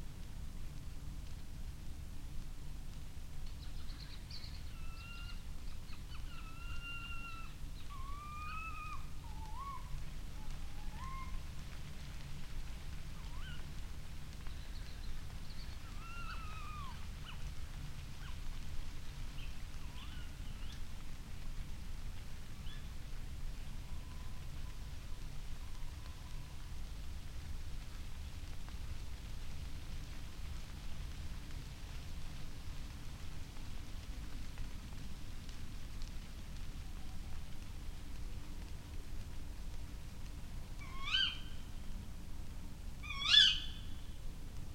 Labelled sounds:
Tawny Owl (Strix aluco)
- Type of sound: call